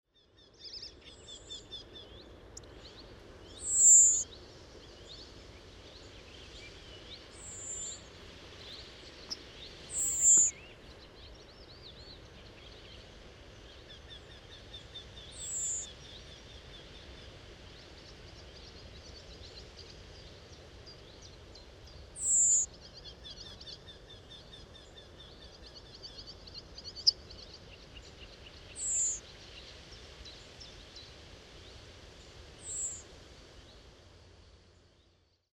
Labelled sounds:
Yellowhammer (Emberiza citrinella)
- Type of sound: alarm call
- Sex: female
- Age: adult
- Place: Ängelholm Municipality, Skåne län, Sweden
- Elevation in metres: 0
- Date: 2020-06-10 10:00
- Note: Alarm call or anxiety call from female. "Contact" calls at 2, 9, 27 and Turdus iliacus-like alarm call at 3, 7,10,15, 22, 29 and 32